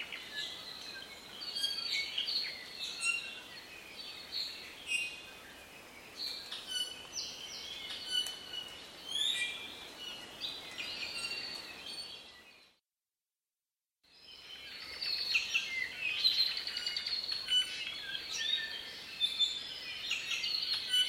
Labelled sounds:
Hawaii Creeper (Loxops mana)